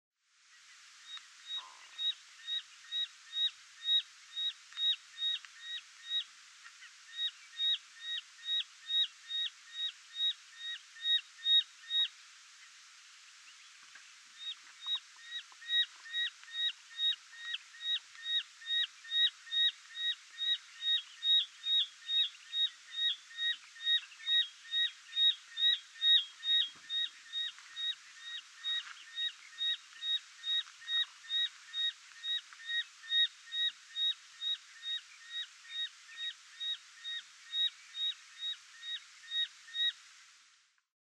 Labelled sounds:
Karoo Eremomela (Eremomela gregalis)
- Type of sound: song
- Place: P2250, Tangua, Western Cape, South Africa
- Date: 2017-09-19 07:00